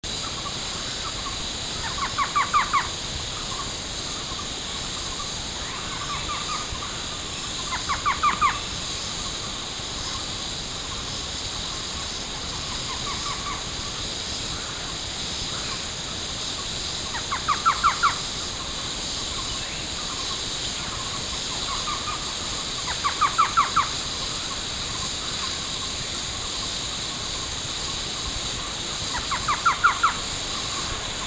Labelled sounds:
Orange-breasted Trogon (Harpactes oreskios)
- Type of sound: song
- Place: Khao Yai National Park, Nakhon Ratchasima, Thailand
- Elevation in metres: 750
- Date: 1983-03-10 17:15
- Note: Three males singing together, in middle storey of evergreen forest along Heiw Suwat trail